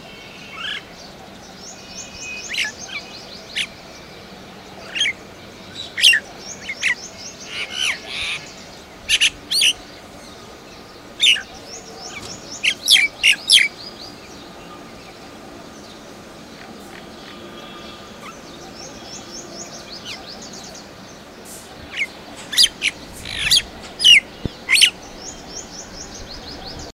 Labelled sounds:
Common Myna (Acridotheres tristis)